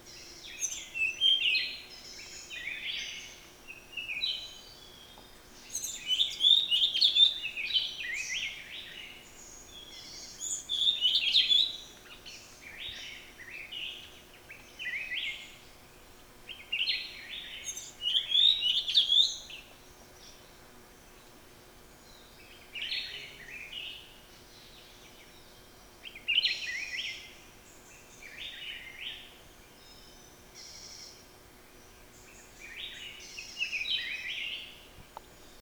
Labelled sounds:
Hainan Blue Flycatcher (Cyornis hainanus)